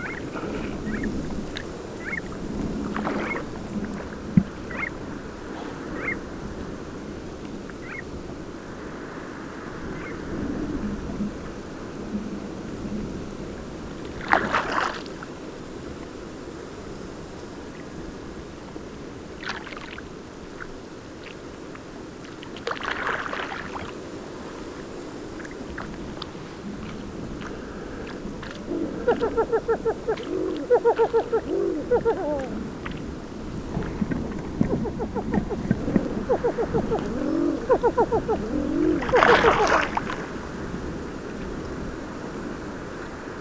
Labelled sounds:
Giant Coot (Fulica gigantea)
- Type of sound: call